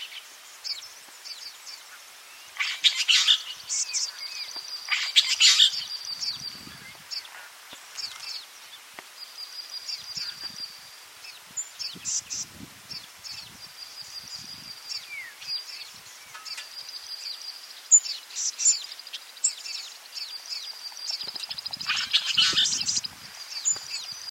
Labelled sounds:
Cape Sugarbird (Promerops cafer)
- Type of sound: song